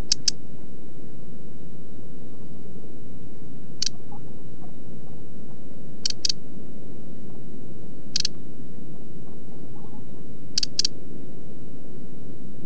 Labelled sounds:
Sedge Warbler (Acrocephalus schoenobaenus)
- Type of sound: call